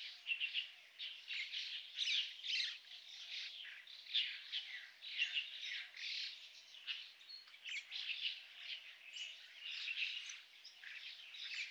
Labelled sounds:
White-cheeked Starling (Spodiopsar cineraceus)
- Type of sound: call